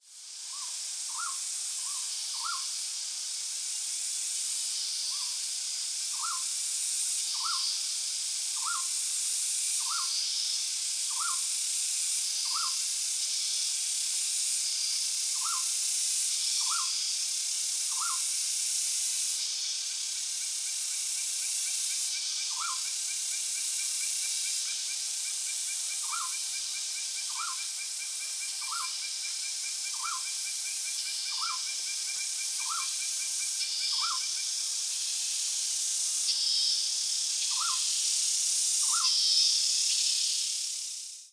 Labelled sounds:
Necklaced Barbet (Psilopogon auricularis)
- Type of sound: call
- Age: adult
- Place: Bach Ma National Park, Vietnam
- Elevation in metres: 1000
- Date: 2022-06-03 09:00